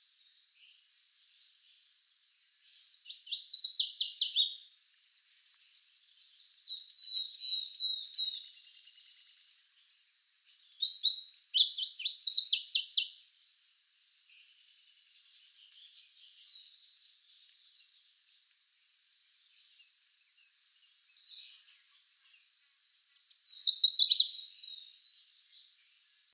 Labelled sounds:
American Yellow Warbler (Setophaga aestiva)
- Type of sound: song